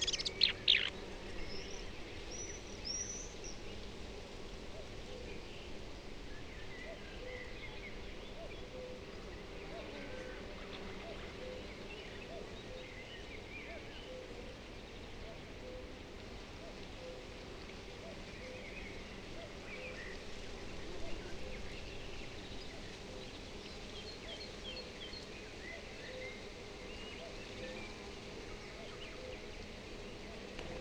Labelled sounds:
Red-backed Shrike (Lanius collurio)
- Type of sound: song